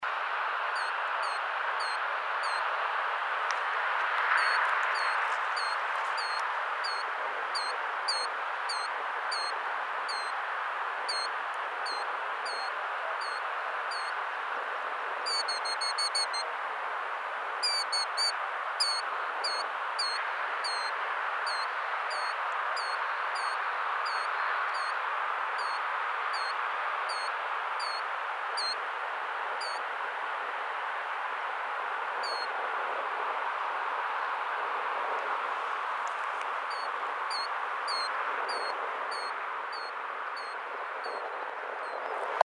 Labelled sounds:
Killdeer (Charadrius vociferus)
- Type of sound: call
- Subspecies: peruvianus
- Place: Ventanilla Beach, Lima dept., Peru
- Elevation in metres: 2
- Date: 2009-08-05 16:45
- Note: Alarm notes from three birds at the parking lot pools just behind sand dunes from beach